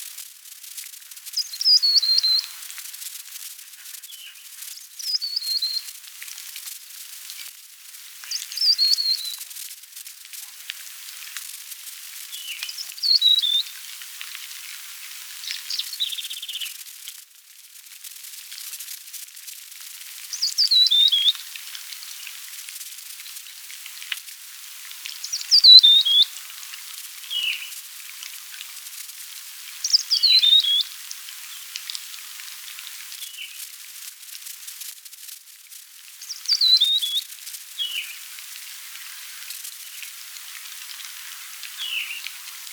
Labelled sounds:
Streaked Scrub Warbler (Scotocerca inquieta)
- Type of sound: song
- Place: HaArava Region, Be'er Sheva, South District, Israel
- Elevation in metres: -140
- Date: 2016-04-10 13:20